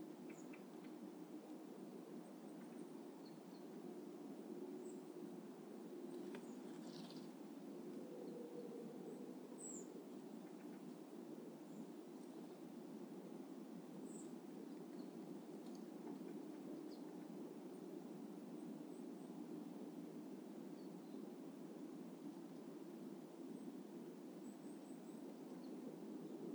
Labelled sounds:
Marsh Tit (Poecile palustris)
- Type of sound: call